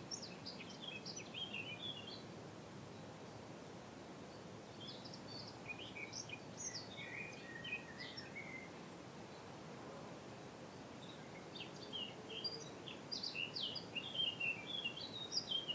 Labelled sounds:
Eurasian Blackcap (Sylvia atricapilla)